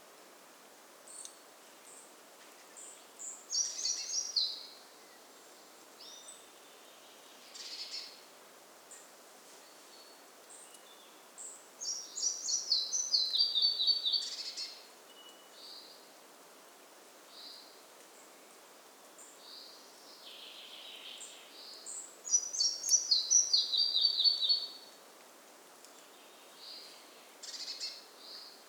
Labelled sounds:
Red-breasted Flycatcher (Ficedula parva)
- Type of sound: song